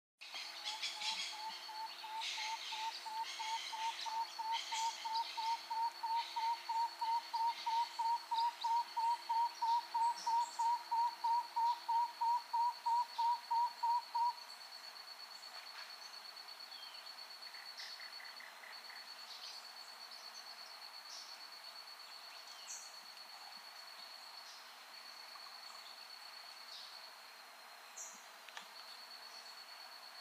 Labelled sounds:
Spotted Bamboowren (Psilorhamphus guttatus)
- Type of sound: song
- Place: Sao Jose dos Campos, state of Sao Paulo, Brazil
- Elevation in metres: 700
- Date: 2014-06-15 10:00